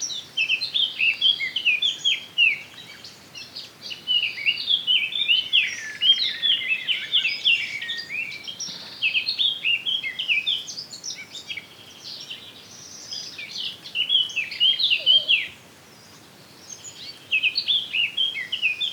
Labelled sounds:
Eurasian Blackcap (Sylvia atricapilla)
- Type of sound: song